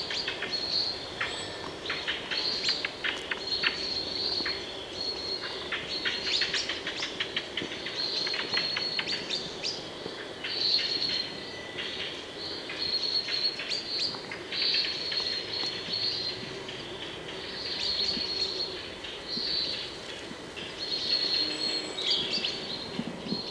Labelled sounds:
Ring Ouzel (Turdus torquatus)